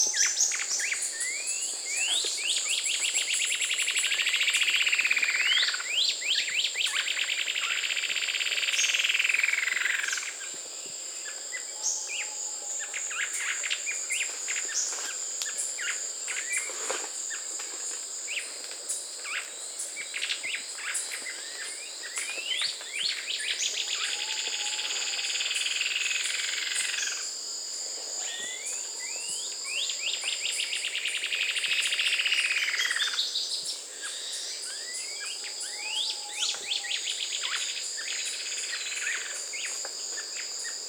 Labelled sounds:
Cinereous Antshrike (Thamnomanes caesius)
- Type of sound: song
- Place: Sendero Belisario, Yasuní NP, Orellana, Ecuador
- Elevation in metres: 240
- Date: 2022-01-12 07:00